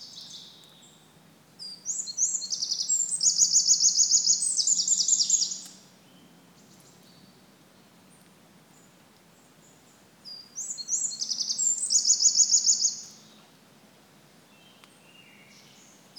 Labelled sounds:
Eurasian Wren (Troglodytes troglodytes)
- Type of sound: song